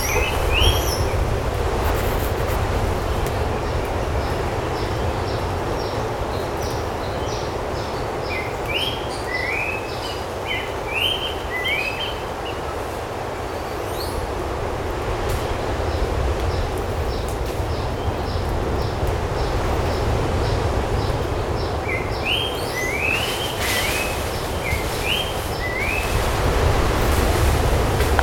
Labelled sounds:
Horsfield's Babbler (Malacocincla sepiaria)
- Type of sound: song
- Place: Meru Betiri National Park Java, Indonesia
- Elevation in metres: 5
- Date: 2017-09-08 06:00